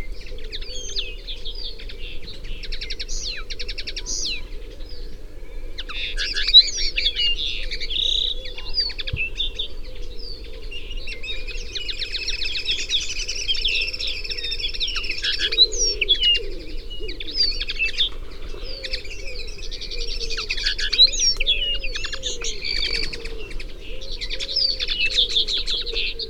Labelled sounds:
Common Linnet (Linaria cannabina)
- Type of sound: song